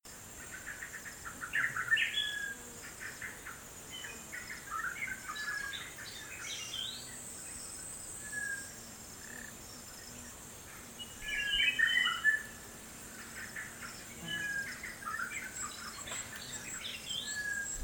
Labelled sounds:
Fire-crested Alethe (Alethe castanea)
- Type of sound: masl approx call
- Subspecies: woosnami
- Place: Semuliki National Park, Uganda
- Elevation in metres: 700
- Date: 2023-07-04 14:00